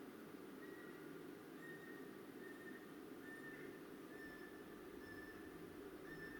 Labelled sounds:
Great Spotted Cuckoo (Clamator glandarius)
- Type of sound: nocturnal flight call
- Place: Plaça Vila VNG - Catalunya, Spain
- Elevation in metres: 20
- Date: 2020-04-13 00:30